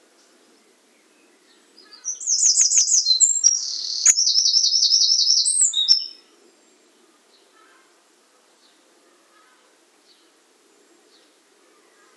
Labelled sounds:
Eurasian Wren (Troglodytes troglodytes)
- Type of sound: song